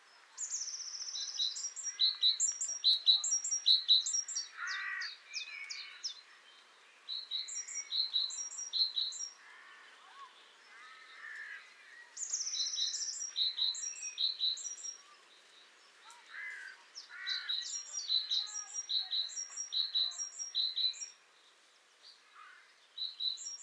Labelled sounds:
Great Tit (Parus major)
- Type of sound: song
- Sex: male
- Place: HERINNES Léaucourt (near Pecq), Hainaut, Wallonie, Belgium
- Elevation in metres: 10
- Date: 2021-04-02 13:30